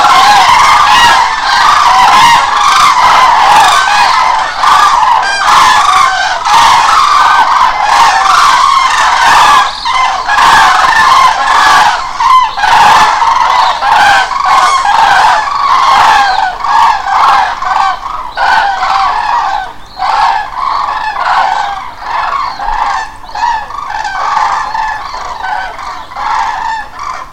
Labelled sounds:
Common Crane (Grus grus)